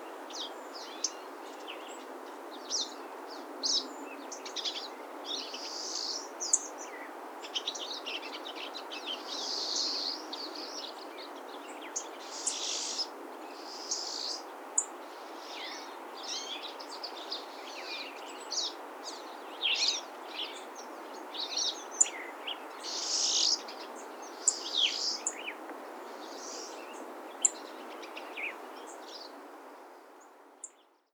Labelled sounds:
Plumbeous Vireo (Vireo plumbeus)
- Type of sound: song